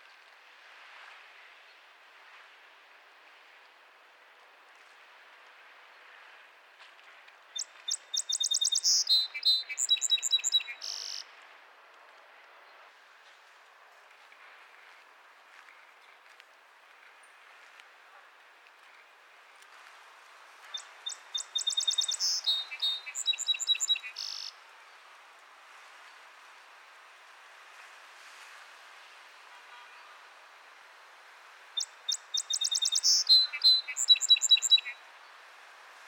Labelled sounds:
Song Sparrow (Melospiza melodia)
- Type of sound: song